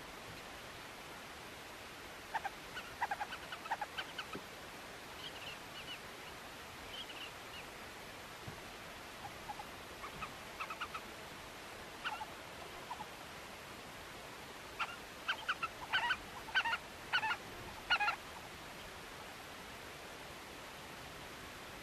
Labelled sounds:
Collared Pratincole (Glareola pratincola)